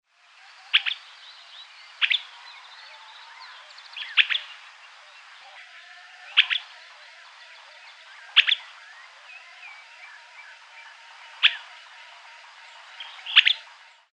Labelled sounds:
Streaked Flycatcher (Myiodynastes maculatus)
- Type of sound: song
- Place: Otamendi, Campana, Buenos Aires, Argentina
- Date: 2001-11-26